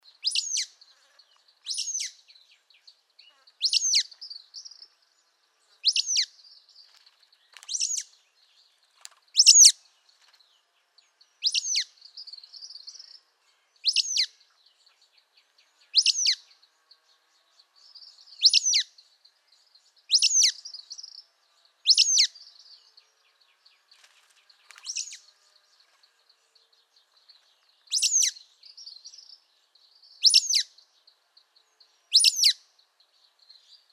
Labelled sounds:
Sulphur-bellied Flycatcher (Myiodynastes luteiventris)
- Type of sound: call
- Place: Minas Nuevas, Álamos, Sonora, Mexico
- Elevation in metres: 400
- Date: 2018-07-25 18:03
- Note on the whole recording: mostly perched, but also strafed a perched Crane Hawk three times; Microondas La Luna road